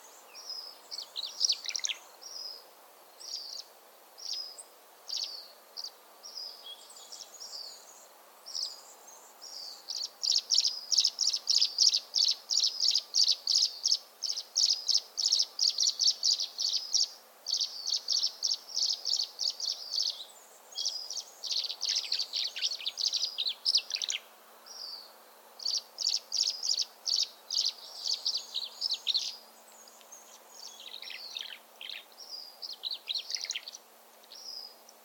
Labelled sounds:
Tree Swallow (Tachycineta bicolor)
- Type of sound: call, song
- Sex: female, male
- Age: adult
- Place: Babel Slough, Yolo County, California, United States
- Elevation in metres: 10
- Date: 2020-05-25 07:30
- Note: pair at nest cavity